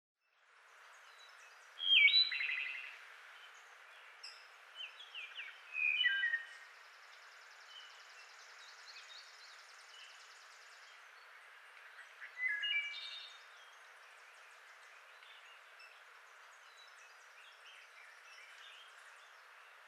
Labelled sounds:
Wood Thrush (Hylocichla mustelina)
- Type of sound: song
- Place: Newton Hills SP, Lincoln Co., South Dakota, United States
- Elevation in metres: 400
- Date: 2013-05-20 17:46